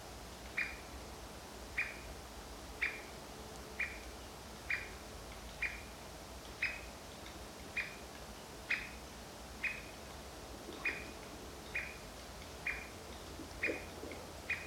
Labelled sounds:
White-backed Woodpecker (Dendrocopos leucotos)
- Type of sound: call